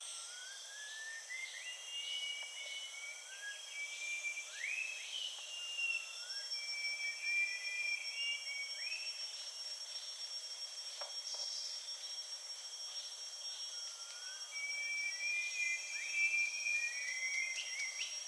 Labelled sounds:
Sooty-capped Babbler (Malacopteron affine)
- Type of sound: song
- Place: SAFE project, Sabah, Borneo, Malaysia
- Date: 2018-02-26 10:37
- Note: Modified using low- and high-pass filters to filter out device/environmental/human noise. Recorded at the edge of continuous, twice logged forest (once in the 70's and once in the 90's)